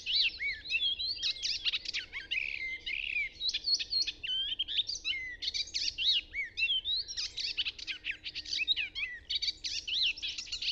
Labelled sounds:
Icterine Warbler (Hippolais icterina)